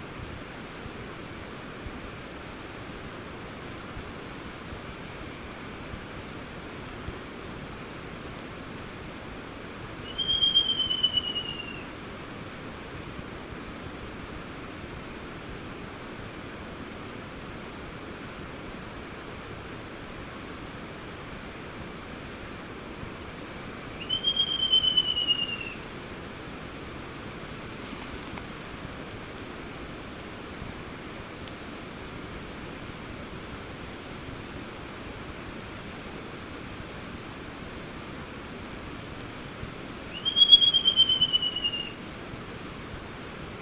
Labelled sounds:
Slaty-crowned Antpitta (Grallaricula nana)
- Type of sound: song